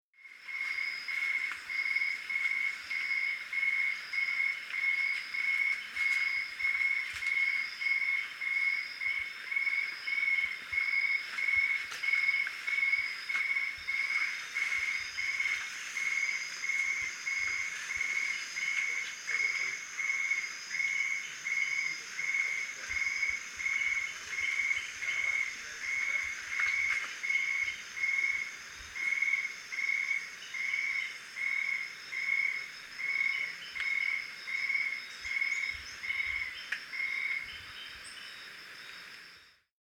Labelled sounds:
Tatama Tapaculo (Scytalopus alvarezlopezi)
- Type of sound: song
- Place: PN Tatamá, Montezuma trail near Pueblo Rico, Risaralda, Colombia
- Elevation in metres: 1600
- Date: 2009-12-31 09:50